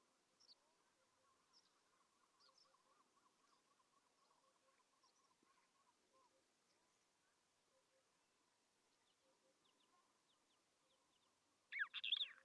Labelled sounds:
Isabelline Wheatear (Oenanthe isabellina)
- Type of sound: song